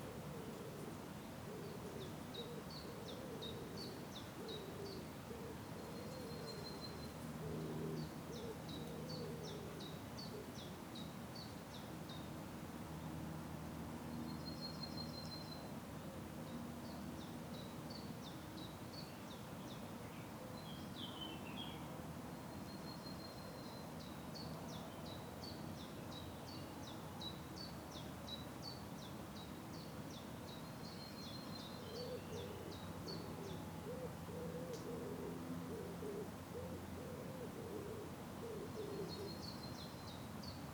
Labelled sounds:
Yellowhammer (Emberiza citrinella)